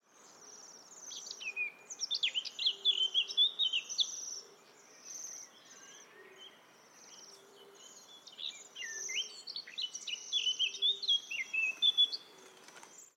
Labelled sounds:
Eurasian Blackcap (Sylvia atricapilla)
- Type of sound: song
- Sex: male
- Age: adult
- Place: Poleski NP, Gmina Urszulin, Włodawa County, Lublin Voivodeship, Poland
- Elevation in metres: 170
- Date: 2023-04-18 10:30